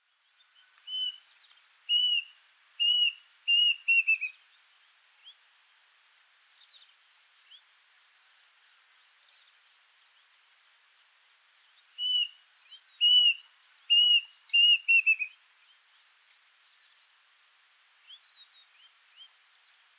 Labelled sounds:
Plaintive Cuckoo (Cacomantis merulinus)
- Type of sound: song
- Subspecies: querulus
- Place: That Luang Tai, Vientiane Prefecture, Laos
- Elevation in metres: 170
- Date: 2020-05-17 08:00